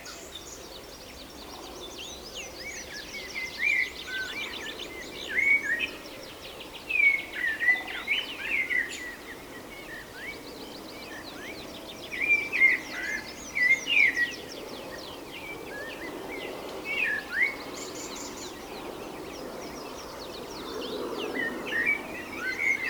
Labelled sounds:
Common Blackbird (Turdus merula)
- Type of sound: song